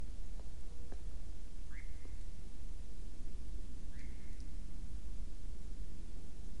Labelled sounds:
European Nightjar (Caprimulgus europaeus)
- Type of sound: flight call
- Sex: male
- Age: adult
- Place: Bishops Wood, near Chipnall, Shropshire/Staffordshire, England, United Kingdom
- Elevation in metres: 140
- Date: 2020-05-27 00:00